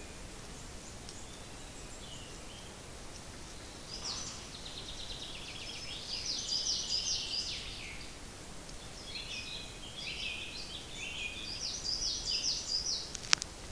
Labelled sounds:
Coal Tit (Periparus ater)
- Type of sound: song